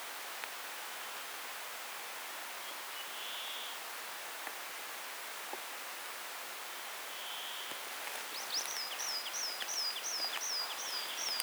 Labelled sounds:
Tree Pipit (Anthus trivialis)
- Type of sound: song